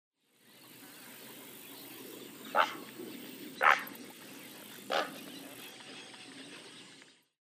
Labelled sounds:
Great Blue Heron (Ardea herodias)
- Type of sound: flight call
- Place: Viera Wetlands, Florida, United States
- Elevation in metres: 10
- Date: 2013-07-11 08:37